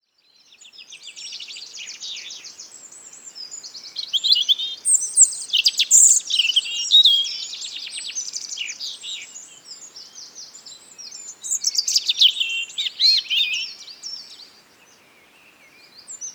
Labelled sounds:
European Robin (Erithacus rubecula)
- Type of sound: song
- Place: Teignbridge District (near Bovey Tracey), Devon, England, United Kingdom
- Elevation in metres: 280
- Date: 2017-03-11 07:00